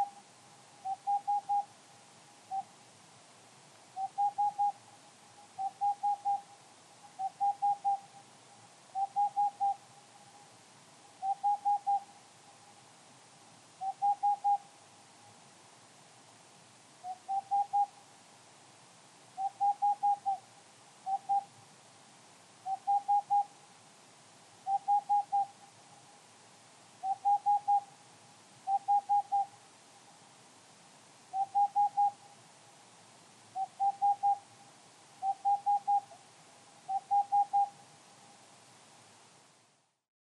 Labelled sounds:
Boreal Owl (Aegolius funereus)
- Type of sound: song